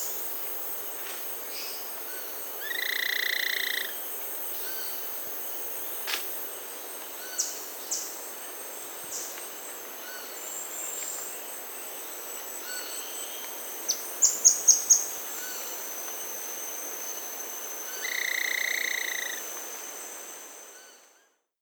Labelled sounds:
Spot-crowned Antvireo (Dysithamnus puncticeps)
- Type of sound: call